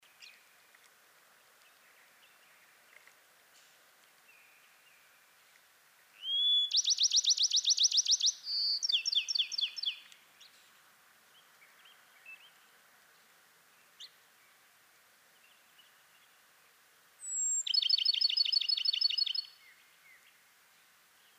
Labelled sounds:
Bachman's Sparrow (Peucaea aestivalis)
- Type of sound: song
- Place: White Oak (near Newport), Carteret County, North Carolina, United States
- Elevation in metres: 10
- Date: 2021-04-05 07:33